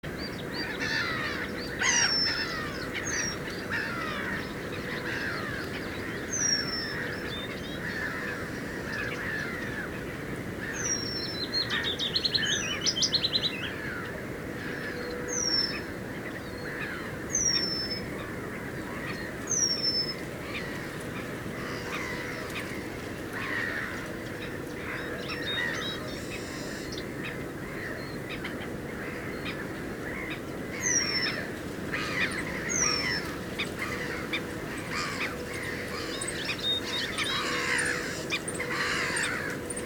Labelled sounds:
Eurasian Penduline Tit (Remiz pendulinus)
- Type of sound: call
- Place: Novocheboksarsk, gorod Novocheboksarsk, Chuvash Republic, Russian Federation
- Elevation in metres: 60
- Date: 2016-04-24 08:30